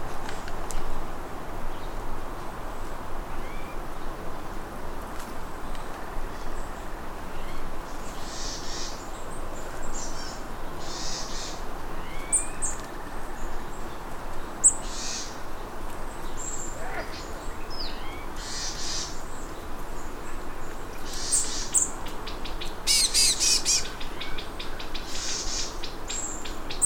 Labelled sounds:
Bewick's Wren (Thryomanes bewickii)
- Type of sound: call